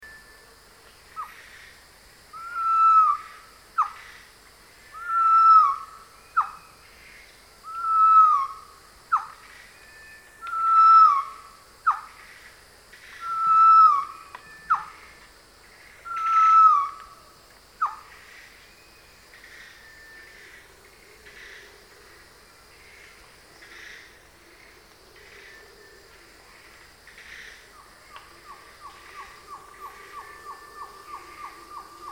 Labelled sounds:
Pavonine Quetzal (Pharomachrus pavoninus)
- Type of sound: song
- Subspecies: pavoninus
- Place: Yasuní Research Station, Parque Nacional Yasuní, Orellana, Ecuador
- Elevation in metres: 250
- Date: 2010-08-19 10:00